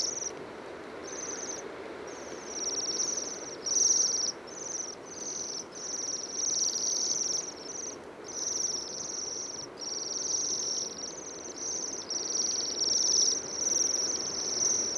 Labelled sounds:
Bohemian Waxwing (Bombycilla garrulus)